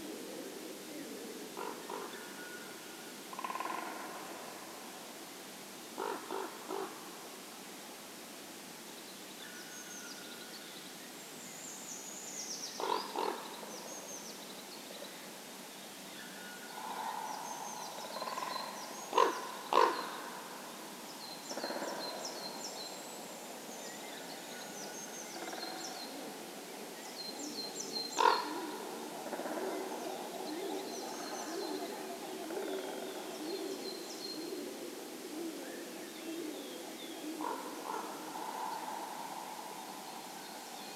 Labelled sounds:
Stock Dove (Columba oenas)